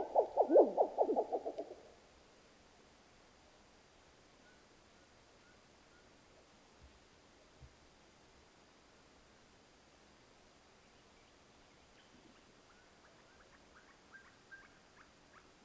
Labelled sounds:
Mottled Owl (Strix virgata)